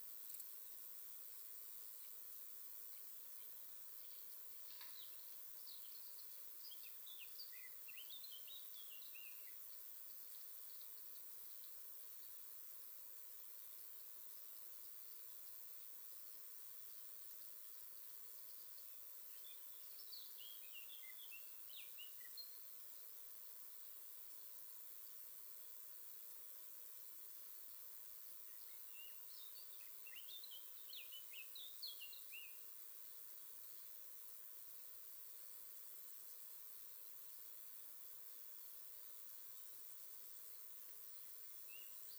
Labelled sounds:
Eurasian Blackcap (Sylvia atricapilla)
- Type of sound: song